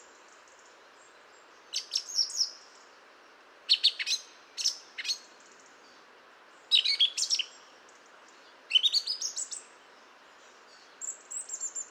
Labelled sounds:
Song Thrush (Turdus philomelos)
- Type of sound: song